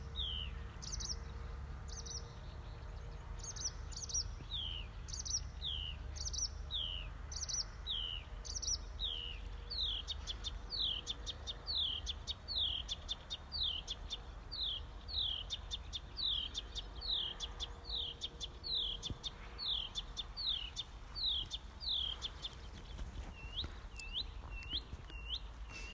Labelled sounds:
Blyth's Reed Warbler (Acrocephalus dumetorum)
- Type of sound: song